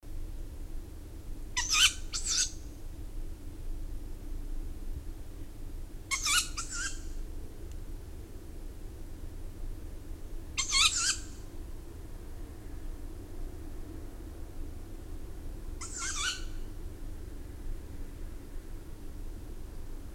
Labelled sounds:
Tawny Owl (Strix aluco)
- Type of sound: begging call
- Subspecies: sylvatica
- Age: juvenile
- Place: Ryedale District (near Helperthorpe), North Yorkshire, England, United Kingdom
- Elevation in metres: 80
- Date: 2012-08-03 23:15
- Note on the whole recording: Two tawny owl fledglings ... parabolic recording